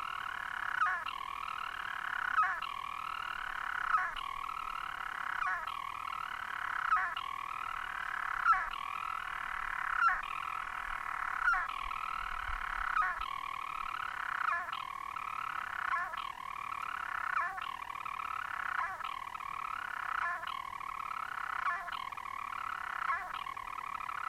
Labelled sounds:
European Storm Petrel (Hydrobates pelagicus)
- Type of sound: song